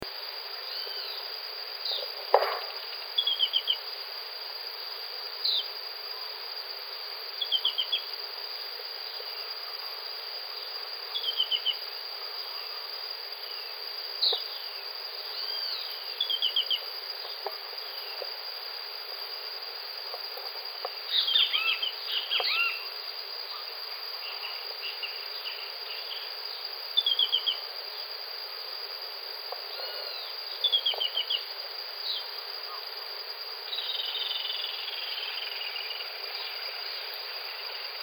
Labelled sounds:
Grey-breasted Crake (Laterallus exilis)
- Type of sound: song
- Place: Jaú, São Paulo, Brazil
- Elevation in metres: 500
- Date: 2012-08-26 10:00